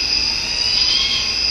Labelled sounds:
Barred Owl (Strix varia)
- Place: Durham, Durham County, North Carolina, United States
- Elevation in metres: 137
- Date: 2020-09-12 21:57
- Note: Lots of background insect and residential noise. No filters used